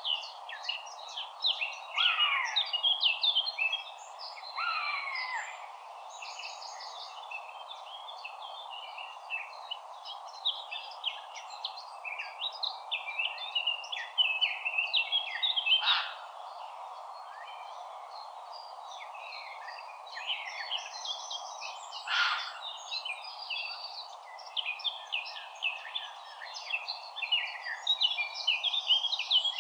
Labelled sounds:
Eurasian Blackcap (Sylvia atricapilla)
- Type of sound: song